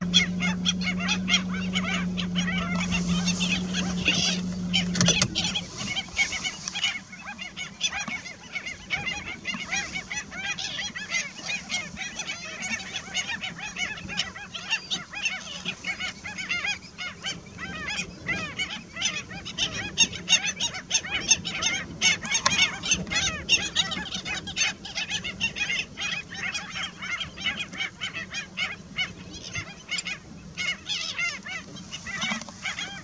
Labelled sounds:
White-backed Stilt (Himantopus melanurus)
- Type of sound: flight call
- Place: Claromecó, Tres Arroyos, Buenos Aires, Argentina
- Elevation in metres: 20
- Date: 2017-10-28 08:00